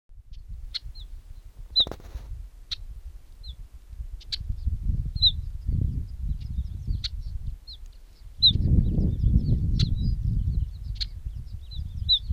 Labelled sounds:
White-throated Bush Chat (Saxicola insignis)
- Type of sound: alarm call
- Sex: male
- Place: Gurvanbulag, Bayankhongor, Mongolia
- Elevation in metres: 3000
- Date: 2013-07-01 10:00
- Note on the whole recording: the record was made with Olympus Digital voice recorder VN-8100PC. I placed the mic on a rock where the male perched and left for few minutes. An alarm call at the begining of the record is of White-throated Bushchat's. There was few other species around, I think Blyth's Pipit and Brown Accentors were most common species. No modification was made to this record because I do not know how to make it. Habitat was bushy with small to medium sized boulder rocks on moderate slope. Both male and female were feeding recently fledged chicks